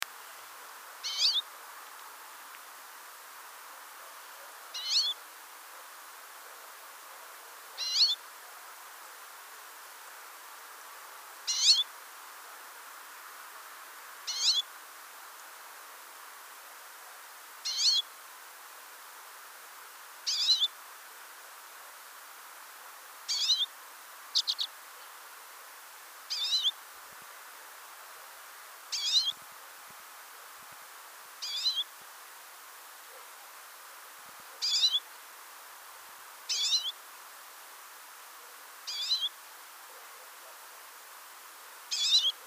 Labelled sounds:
Common Redpoll (Acanthis flammea)
- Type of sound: call
- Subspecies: flammea
- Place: Middle Wistula River, Poland
- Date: 2006-11-26 14:30
- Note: female, call while bird sitting on the top of tree